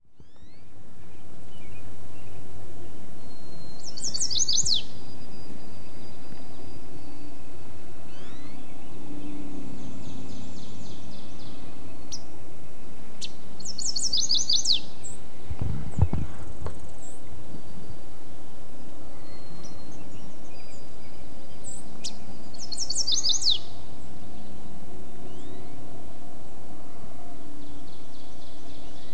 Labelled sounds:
Chestnut-sided Warbler (Setophaga pensylvanica)
- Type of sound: song
- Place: Hazelgreen Road, Canada
- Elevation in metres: 30
- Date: 2020-05-22 07:01